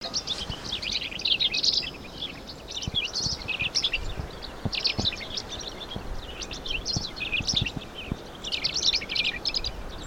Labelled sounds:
Melodious Lark (Mirafra cheniana)
- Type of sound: call, imitation
- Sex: male
- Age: adult
- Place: Welgevonden, DWD gravel road, Bloemfontein, Free State, South Africa
- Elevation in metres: 1500
- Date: 2022-01-08 10:00
- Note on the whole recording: sing from fence